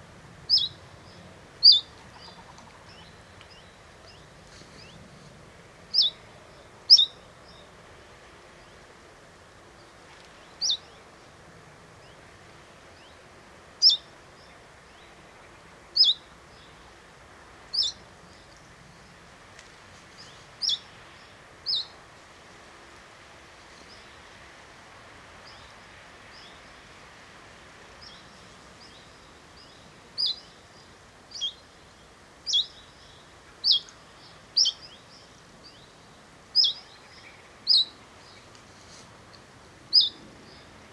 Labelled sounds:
Common Chiffchaff (Phylloscopus collybita)
- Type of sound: call